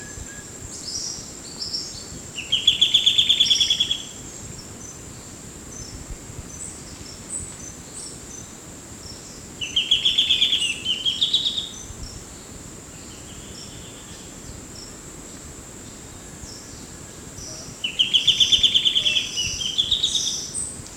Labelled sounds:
Dusky Antbird (Cercomacroides tyrannina)
- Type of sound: song
- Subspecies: crepera
- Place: Carara NP, Puntarenas 0 -, Costa Rica
- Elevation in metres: 100
- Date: 1991-12-23 10:30